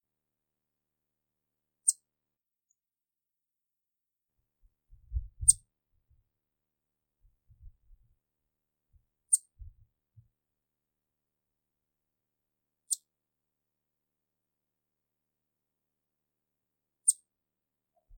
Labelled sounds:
Rufous-winged Sparrow (Peucaea carpalis)
- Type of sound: call
- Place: Arivaca Creek, Buenos Aires NWR, Pima County, Arizona, United States
- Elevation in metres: 1100
- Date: 2017-02-05 12:30